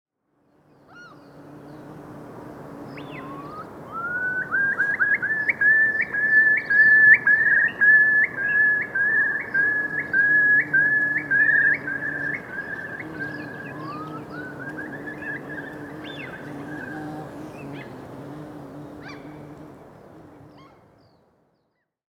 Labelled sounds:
Eurasian Curlew (Numenius arquata)
- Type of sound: song
- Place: Storsjödeltat, Ljungdalen Jämtland, Sweden
- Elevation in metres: 550
- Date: 2022-06-02 09:00